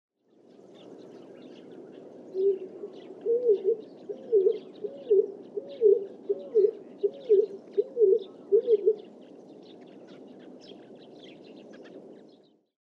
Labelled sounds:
Stock Dove (Columba oenas)
- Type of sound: song
- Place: Paardenschor, Kallo, Oost-Vlaanderen, Belgium
- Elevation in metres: 0
- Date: 2018-01-30 14:00